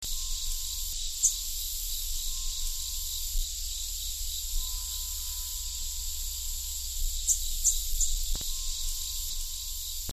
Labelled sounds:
Black-and-white Warbler (Mniotilta varia)
- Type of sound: flight call
- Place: Palmyra, NJ, United States
- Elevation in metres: 5
- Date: 2011-09-13